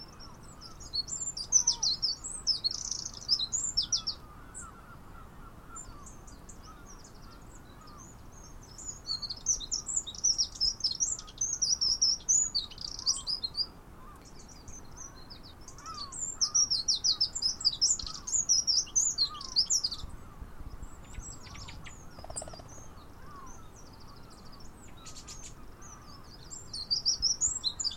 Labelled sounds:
Eurasian Wren (Troglodytes troglodytes)
- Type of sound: song
- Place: Copeland Island, County Down, Northern Ireland, United Kingdom
- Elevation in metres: 30
- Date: 2014-08-08 05:30
- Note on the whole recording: This song burst from a juvenile Wren clearly shows that the youngster's voice has yet to acquire the pattern of distinct runs of notes (each with a separate cadence) that are the hallmarks of an adult voice (such as XC191018). Typically, an adult Wren has approximately five verses in a single burst of around five seconds. Think of adult song as a tightly spaced set of bullet points. This juvenile has got the general feel, but it has not managed to differentiate the burst into defined segments, nor has it got the range and versatility of adult voice (such as XC191027). The rather jumbled nature of the verses suggests a Dunnock or even Garden Warbler. Interesting, therefore, that some bird books liken Wren song to Dunnock. Although I disagree with that comparison, it is probably explained by authors hearing juvenile Wren song and (not incorrectly) noticing a likeness to Dunnock. The juvenile Wren will, of course, polish its vocal abilities over subsequent weeks. An example of a well-improved young songster (that is, with a more adult-like) can be heard at XC191015. This begs a question: how do young Wrens learn better song? The obvious answer is that they copy from overheard adult songs. However, adult song is much reduced during late summer - the very time when young Wrens could benefit from hearing the species' real McCoy song (much more discussion of this topic accompanies XC191015). Maybe enough adult song is broadcast to give the young singing apprentices a useful steer?